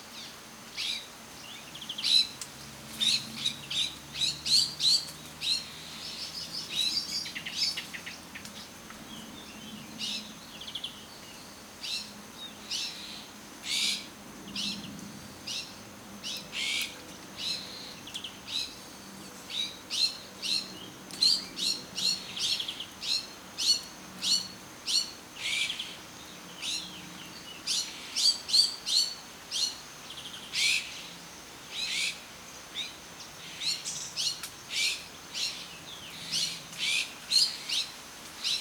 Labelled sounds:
Iberian Magpie (Cyanopica cooki)